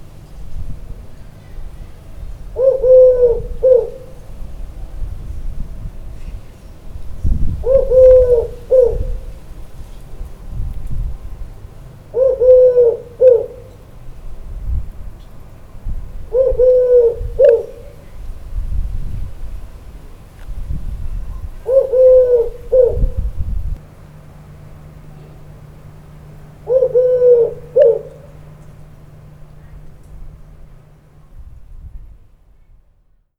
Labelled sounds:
Eurasian Collared Dove (Streptopelia decaocto)
- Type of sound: call